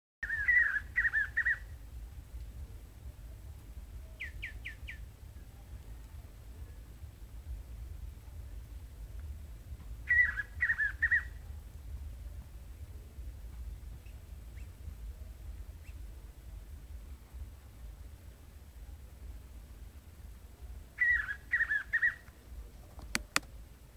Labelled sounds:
Caatinga Puffbird (Nystalus maculatus)
- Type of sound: song
- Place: Caatinga da Serra Alta - Mata grande - Alagoas - Brasil, Brazil
- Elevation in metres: 400
- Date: 2012-08-09 7:00